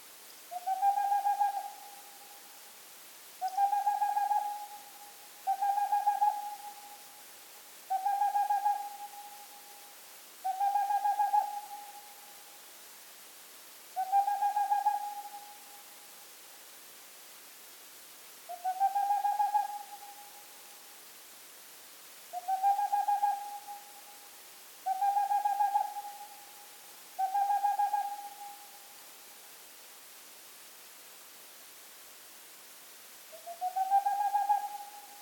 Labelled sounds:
Boreal Owl (Aegolius funereus)
- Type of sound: song